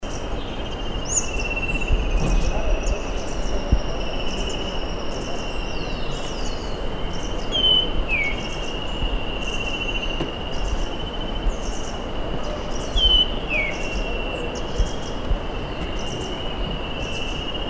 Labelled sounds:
Lesser Violetear (Colibri cyanotus)
- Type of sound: call?
- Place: RNA El Dorado, Sierra de Santa Marta, Magdalena, Colombia
- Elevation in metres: 1950
- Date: 2007-06-21 15:07